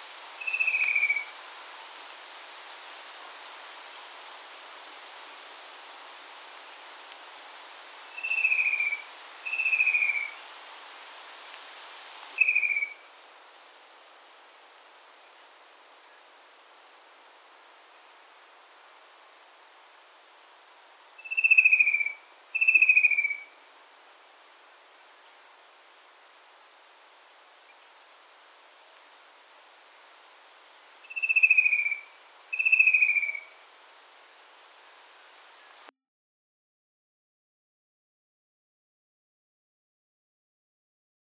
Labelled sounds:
Fan-tailed Cuckoo (Cacomantis flabelliformis)
- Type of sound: song